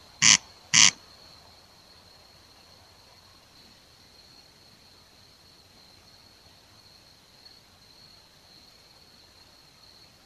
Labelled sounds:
Corn Crake (Crex crex)
- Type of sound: song